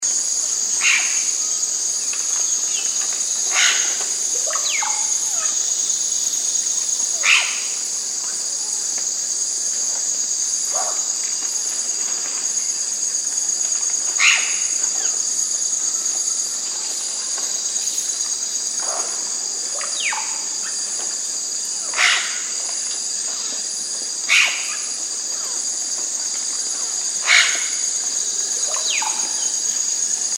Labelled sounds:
Casqued Oropendola (Cacicus oseryi)
- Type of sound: call
- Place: Shiripuno Amazon Lodge, Huaorani reserve, border of Orellana and Pastaza, Ecuador
- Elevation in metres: 220
- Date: 2007-05-08 16:45